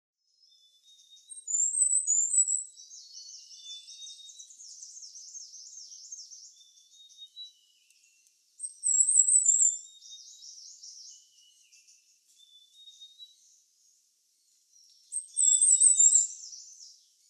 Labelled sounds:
Chestnut-crowned Warbler (Phylloscopus castaniceps)
- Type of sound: song
- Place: Shilong - Cherrapunjee rd, Meghalaya, India
- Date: 2018-03-27 09:00